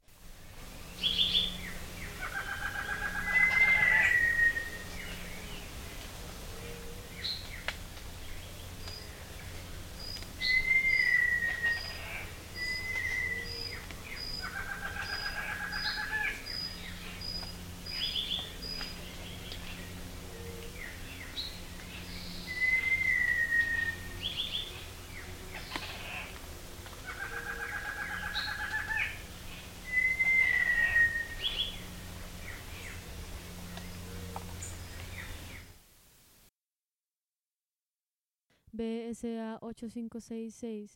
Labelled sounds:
Little Tinamou (Crypturellus soui)
- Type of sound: song
- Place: Hacienda Tintiná, Cuenca río Tapias, Guadual y borde de cañada, Los Bohíos, Neira, Caldas, Colombia
- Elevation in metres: 830
- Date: 2002-04-05